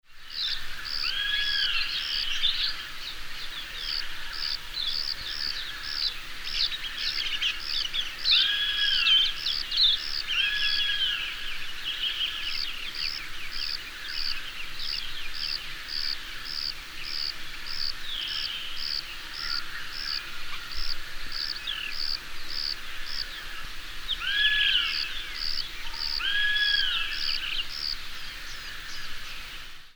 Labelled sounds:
Black Sparrowhawk (Accipiter melanoleucus)
- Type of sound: call
- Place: Eweni, Champagne Castle, Drakensberg, KwaZulu-Natal, South Africa
- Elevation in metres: 1500
- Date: 2015-11-21 08:30